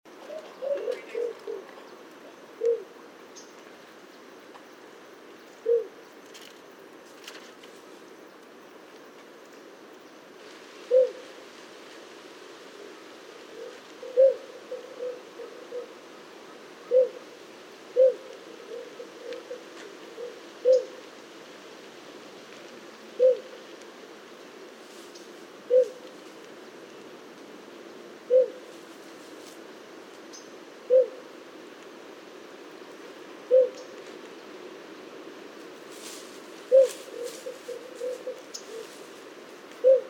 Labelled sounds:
Russet-crowned Motmot (Momotus mexicanus)
- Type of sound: call
- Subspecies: saturatus
- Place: near Arriaga, Chiapas, Mexico
- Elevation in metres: 200
- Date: 2015-03-29 17:45
- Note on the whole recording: in response to playback, two birds in a gully; interval shortened at 2:09